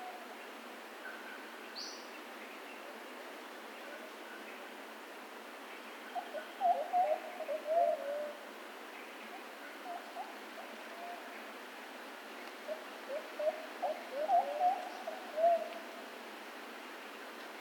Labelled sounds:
Plumbeous Pigeon (Patagioenas plumbea)
- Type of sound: song